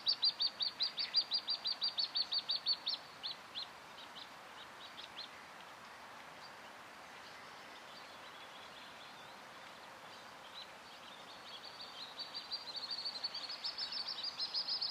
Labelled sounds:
Little Grebe (Tachybaptus ruficollis)
- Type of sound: begging call